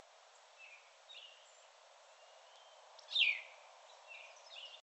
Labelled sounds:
Plumbeous Vireo (Vireo plumbeus)
- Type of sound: call
- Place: Reef Townsite Campground, Carr Canyon, Cochise Co., Arizona, United States
- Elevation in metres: 2200
- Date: 2017-05-20 12:30
- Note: Recording filtered and amplified Bird calling from canopy of mixed pine & oak forest along round in vicinity of Reef Townsite Campground Call at 0:03